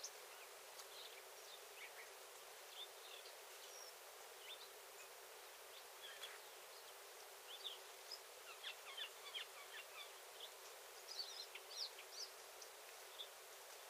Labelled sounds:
Bluethroat (Luscinia svecica)
- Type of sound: subsong